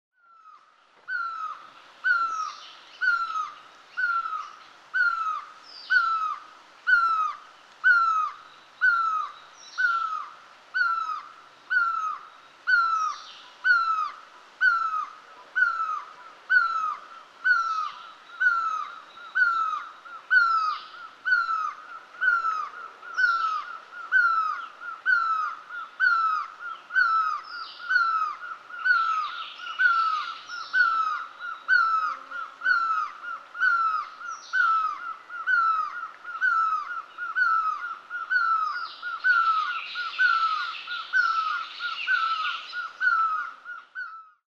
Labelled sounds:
Great Barbet (Psilopogon virens)
- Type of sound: song